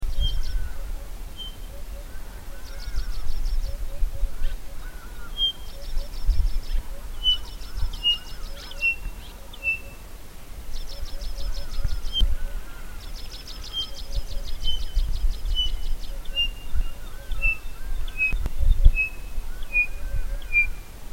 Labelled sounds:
Pririt Batis (Batis pririt)
- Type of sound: call
- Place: Graaff-Reinet, Western District, Eastern Cape, South Africa
- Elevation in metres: 900
- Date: 2016-01-10 09:00